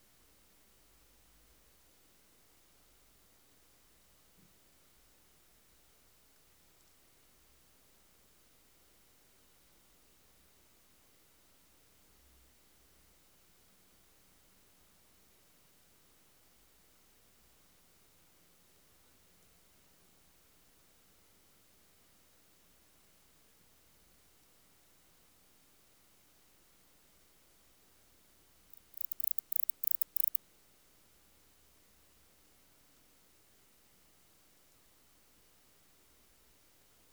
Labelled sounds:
Balkan Saw Bush-cricket (Barbitistes yersini)
- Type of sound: calling song